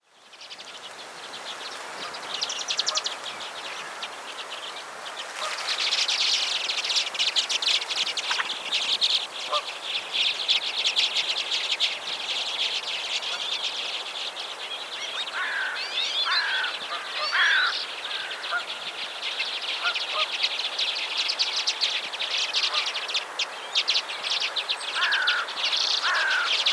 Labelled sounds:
Common Redpoll (Acanthis flammea)
- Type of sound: call, flight call
- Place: Kallvik, Helsinki, Uusimaa, Finland
- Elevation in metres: 0
- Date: 2020-10-12 08:30
- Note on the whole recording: A flock of 40 birds rising and landing all over again